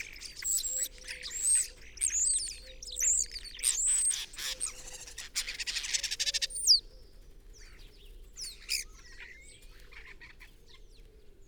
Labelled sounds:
Common Starling (Sturnus vulgaris)
- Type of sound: call
- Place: Ryedale District (near Helperthorpe), North Yorkshire, England, United Kingdom
- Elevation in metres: 80
- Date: 2016-08-29 06:50